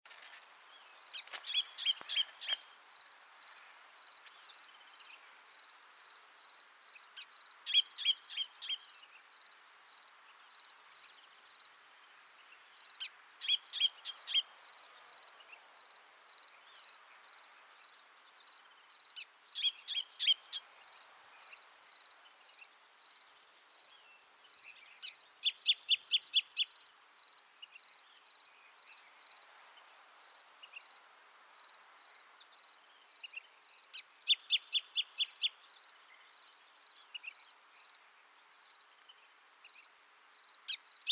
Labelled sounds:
Canyon Towhee (Melozone fusca)
- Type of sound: song
- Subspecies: mesoleuca
- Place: Portal, Arizona, United States
- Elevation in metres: 1400
- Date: 2011-06-27 04:55
- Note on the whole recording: seems to be warming up at dawn; Individual No 1, 2nd cut